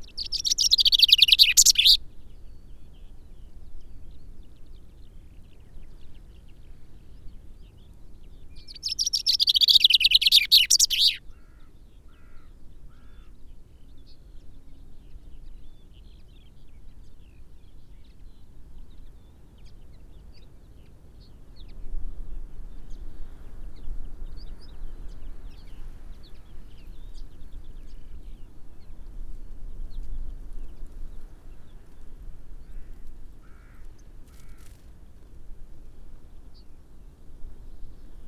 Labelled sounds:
Common Chaffinch (Fringilla coelebs)
- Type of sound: song